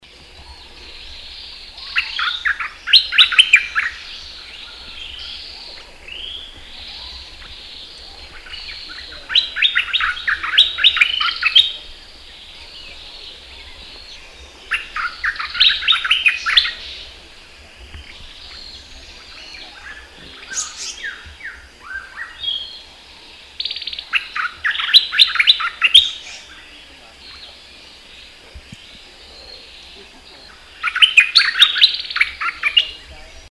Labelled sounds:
Stripe-throated Bulbul (Pycnonotus finlaysoni)
- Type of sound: song
- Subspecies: eous
- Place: Kaeng Krachen National Park, Khao Pakarang, KM 7-12, Phetchaburi, Thailand
- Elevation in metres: 350
- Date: 2012-01-24